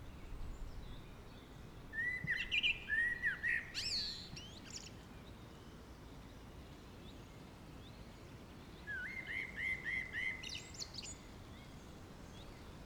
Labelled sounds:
Common Blackbird (Turdus merula)
- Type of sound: song